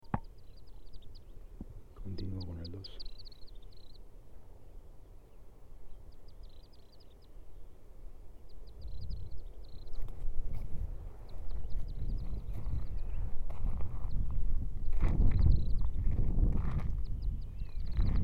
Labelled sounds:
Buff-winged Cinclodes (Cinclodes fuscus)
- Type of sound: song
- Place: Estancia Cristina (P.N. Los Glaciares), Santa Cruz, Argentina
- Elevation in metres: 180
- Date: 2017-12-11 00:00
- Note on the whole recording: López-Lanús (2019) Buff-winged Cinclodes. BLL504/20 (CPT)